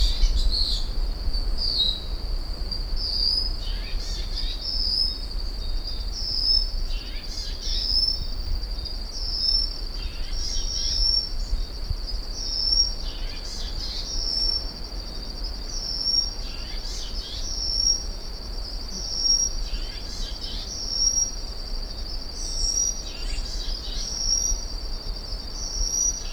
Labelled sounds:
Taliabu Bush Warbler (Locustella portenta)
- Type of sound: song
- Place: South Taliabu, Kepulauan Sula Regency, North Maluku, Indonesia
- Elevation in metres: 1300
- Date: 2018-02-01 10:00